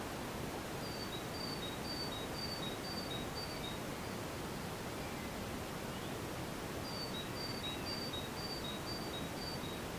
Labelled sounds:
Great Tit (Parus major)
- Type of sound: song
- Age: adult
- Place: Great Britain (near Warminster), Wiltshire, England, United Kingdom
- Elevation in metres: 110
- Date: 2021-04-09 05:00